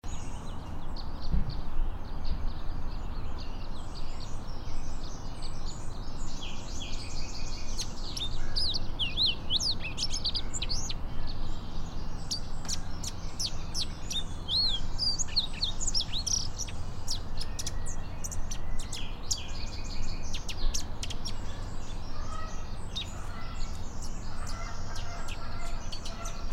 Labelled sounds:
Sooty Fox Sparrow (Passerella unalaschcensis)
- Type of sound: song
- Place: Swan Lake, Victoria, Vancouver Island, BC, Canada
- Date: 2013-03-29 09:18
- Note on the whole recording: foraging Recorded on a Marantz PMD661 recorder using a Sennheiser ME66 microphone